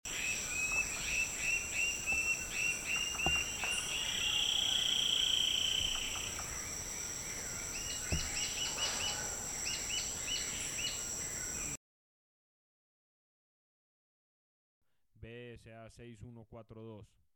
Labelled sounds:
Bronzy Jacamar (Galbula leucogastra)
- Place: PNN Chiribiquete, cunaré- Amú, Colombia
- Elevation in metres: 350
- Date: 2001-01-02